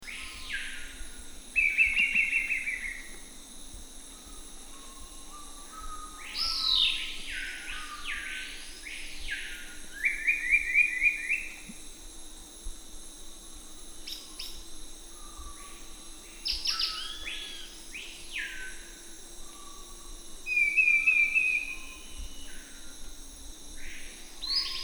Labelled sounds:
Lawrence's Thrush (Turdus lawrencii)
- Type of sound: song
- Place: Canutama, Amazonas, Brazil
- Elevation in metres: 90
- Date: 2016-05-27 09:00